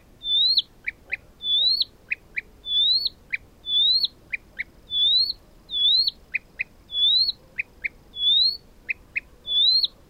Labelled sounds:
Blyth's Reed Warbler (Acrocephalus dumetorum)
- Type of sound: song